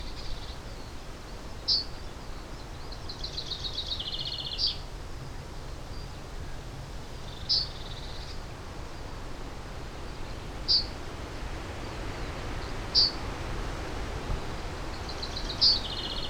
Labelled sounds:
Yellowhammer (Emberiza citrinella)
- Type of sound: call
- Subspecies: citrinella
- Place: Ryedale District, (near Helperthorpe), North Yorkshire, England, United Kingdom
- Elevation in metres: 90
- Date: 2019-06-30 05:15